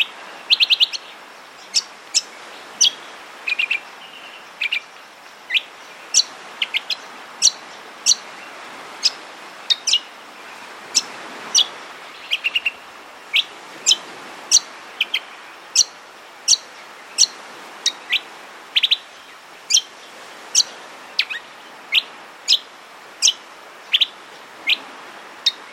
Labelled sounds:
Brown Honeyeater (Lichmera indistincta)